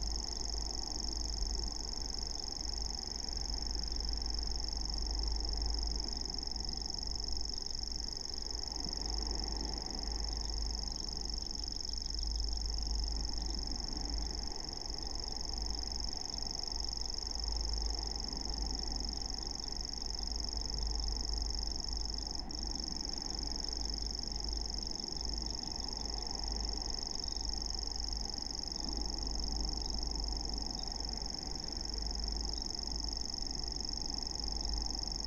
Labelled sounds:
Common Grasshopper Warbler (Locustella naevia)
- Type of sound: song